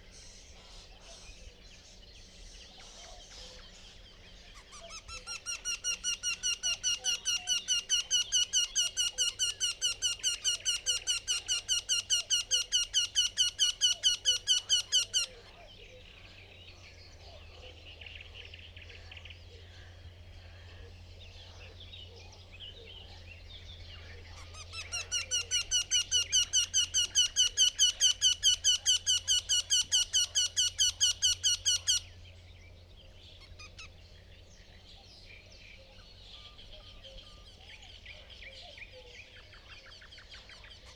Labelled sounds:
Eurasian Wryneck (Jynx torquilla)
- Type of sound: song